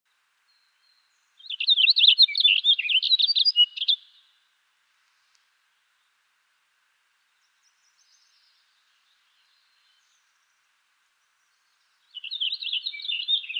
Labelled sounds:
Cassin's Finch (Haemorhous cassinii)
- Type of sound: song
- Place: Kingston Canyon, Toiyabe Range, Nevada, United States
- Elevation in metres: 2100
- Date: 2018-06-06 06:10
- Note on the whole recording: not seen; singing from a pinyon-clad slope